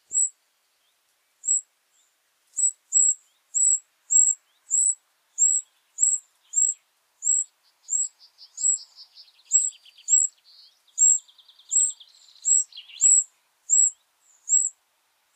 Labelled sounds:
Eurasian Wren (Troglodytes troglodytes)
- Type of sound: call
- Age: juvenile
- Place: Wycombe District (near West Wycombe), Buckinghamshire, England, United Kingdom
- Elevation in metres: 140
- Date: 2014-06-06 17:30